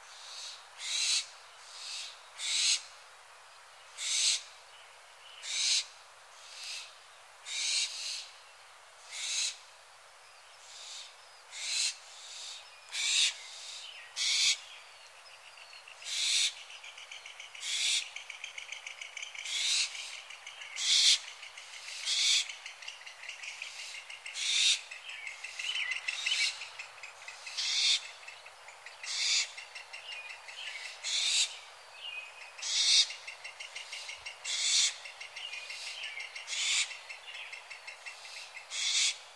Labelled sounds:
American Barn Owl (Tyto furcata)
- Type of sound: begging call